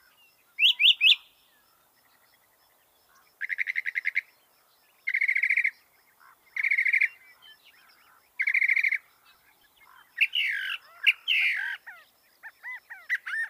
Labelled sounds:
Northern Mockingbird (Mimus polyglottos)
- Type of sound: song